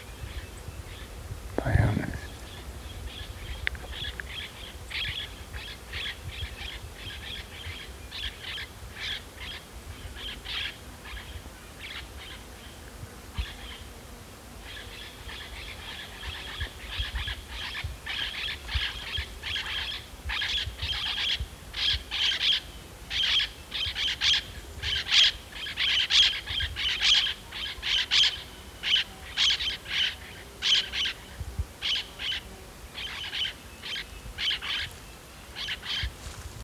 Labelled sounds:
Red-billed Parrot (Pionus sordidus)
- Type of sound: flight call